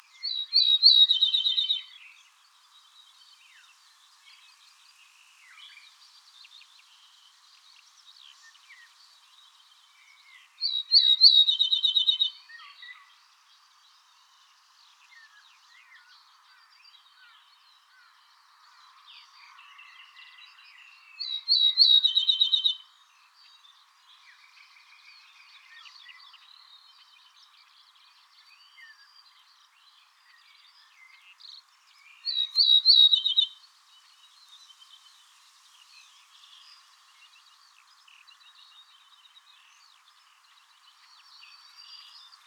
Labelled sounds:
Ortolan Bunting (Emberiza hortulana)
- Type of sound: song
- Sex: male
- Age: adult
- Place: Lüchow-Dannenberg (near Dannenberg (Elbe)), Niedersachsen, Germany
- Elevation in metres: 10
- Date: 2021-05-14 10:17